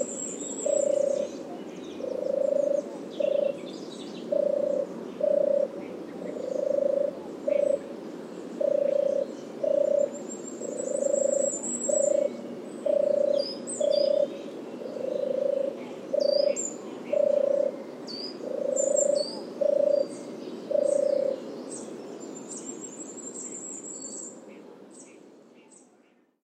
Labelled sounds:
European Turtle Dove (Streptopelia turtur)
- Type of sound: song